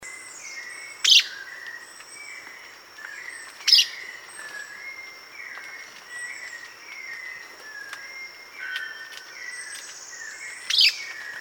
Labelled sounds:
Black-capped Foliage-gleaner (Philydor atricapillus)
- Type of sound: call
- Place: Intervales State Park. Bocanha and Lageado, Brazil
- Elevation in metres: 900
- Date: 2007-12-15 17:13